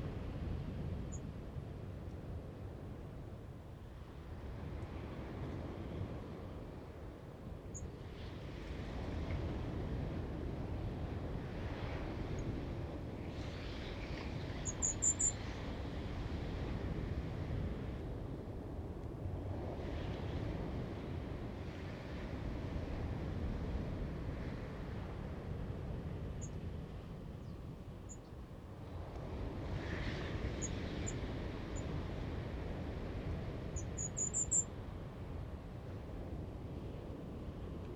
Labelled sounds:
Common Firecrest (Regulus ignicapilla)
- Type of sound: call